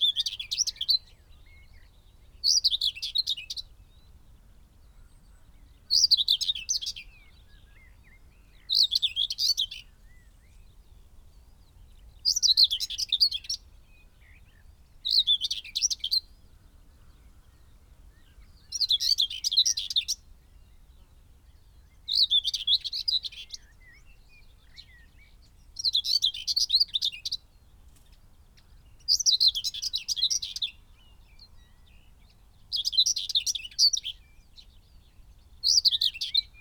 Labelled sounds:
Common Whitethroat (Curruca communis)
- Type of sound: song